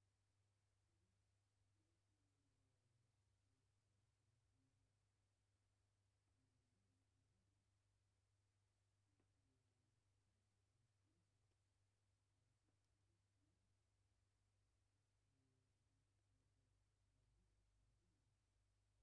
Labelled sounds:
Corsican Saddle Bush-cricket (Corsteropleurus chopardi)
- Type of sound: calling song